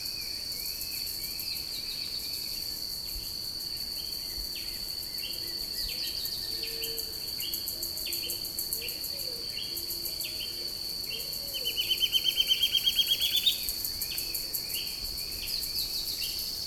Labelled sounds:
Rufous Gnateater (Conopophaga lineata)
- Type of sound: song